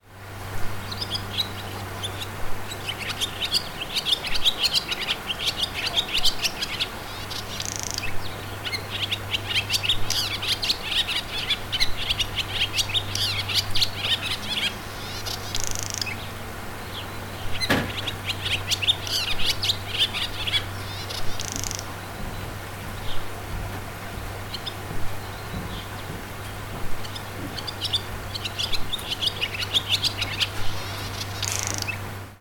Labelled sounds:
Barn Swallow (Hirundo rustica)
- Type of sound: song
- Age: adult
- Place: Arrondissement de Saint-Girons (near Engomer), Ariège, Occitanie, France
- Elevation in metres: 550
- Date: 2022-08-09 10:00
- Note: Recorded with Zoom H4n and its windscreen about 10 meters from the bird, perched on an antenna